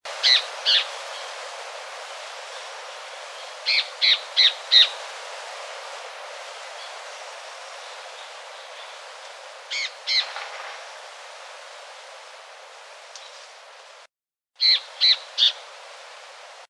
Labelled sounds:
Bertoni's Antbird (Drymophila rubricollis)
- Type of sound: song
- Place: Itatiaia National Park, Três Picos trail, Itatiaia, Rio de Janeiro, Brazil
- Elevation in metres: 1200
- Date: 1999-10-14 00:00